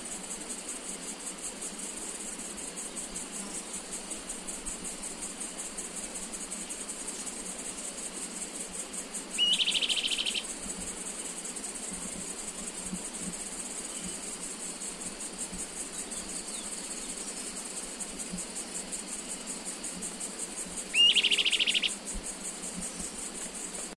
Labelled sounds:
Bran-colored Flycatcher (Myiophobus fasciatus)
- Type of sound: song